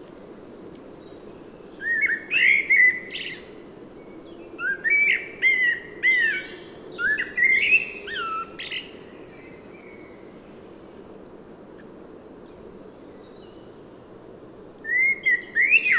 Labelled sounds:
Common Blackbird (Turdus merula)
- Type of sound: song